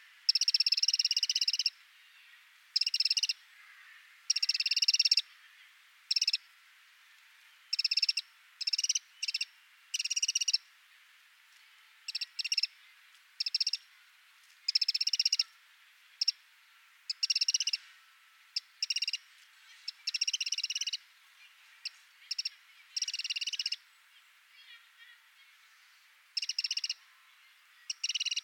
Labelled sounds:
Eurasian Wren (Troglodytes troglodytes)
- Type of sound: call